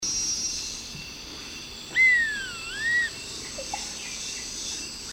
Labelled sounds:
Dusky-tailed Flatbill (Ramphotrigon fuscicauda)
- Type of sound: song
- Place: Reserva Extrativista Alto Juruá. Caipora, Brazil
- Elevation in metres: 240
- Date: 1999-09-19 09:00